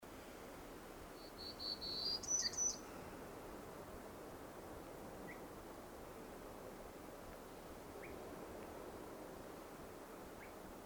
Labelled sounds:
Townsend's Warbler (Setophaga townsendi)
- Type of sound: song
- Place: West beach, Calvert Island, BC, Canada
- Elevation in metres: 0
- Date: 2014-06-06 08:00